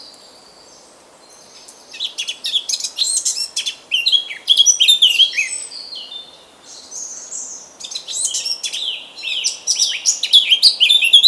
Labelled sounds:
Eurasian Blackcap (Sylvia atricapilla)
- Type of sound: song